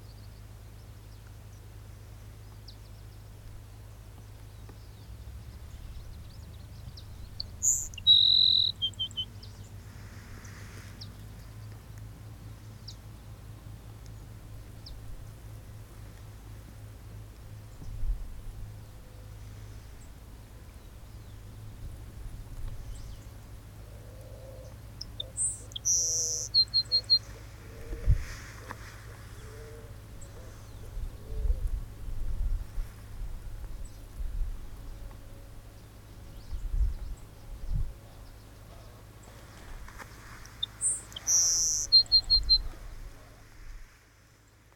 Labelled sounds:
Grassland Sparrow (Ammodramus humeralis)
- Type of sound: song